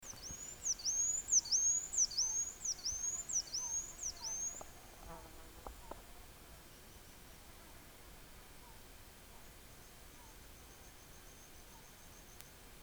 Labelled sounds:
Indochinese Bush Lark (Mirafra erythrocephala)
- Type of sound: song
- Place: Prey Srorng Community Forest, Oddar Meanchey Province, Cambodia
- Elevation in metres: 60
- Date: 2010-11-18 07:20